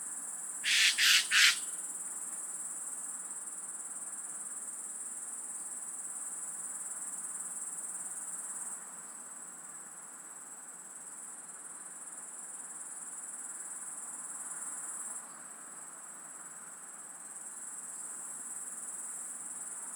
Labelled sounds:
Eurasian Jay (Garrulus glandarius)
- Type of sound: call
- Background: Yellowhammer (Emberiza citrinella), Marsh Tit (Poecile palustris)
- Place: Bobingen / Schwettinger -in Bayern, Germany
- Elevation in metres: 516
- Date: 2019-09-29